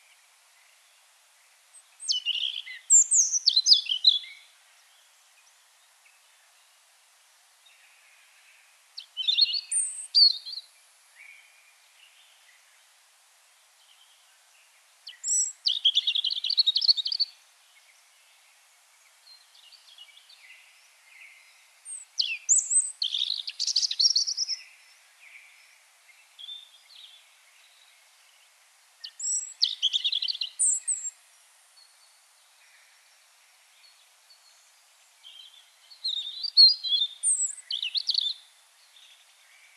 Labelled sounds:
European Robin (Erithacus rubecula)
- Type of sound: song